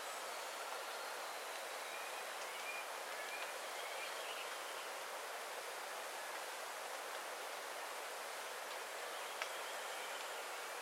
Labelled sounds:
Rufous-tailed Antthrush (Chamaeza ruficauda)
- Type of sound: song